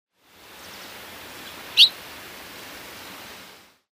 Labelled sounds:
Brown-capped Rosy Finch (Leucosticte australis)
- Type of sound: call
- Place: Sandia Crest, Bernalillo County, New Mexico, United States
- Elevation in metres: 3200
- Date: 2013-01-28 07:33
- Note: at bird feeders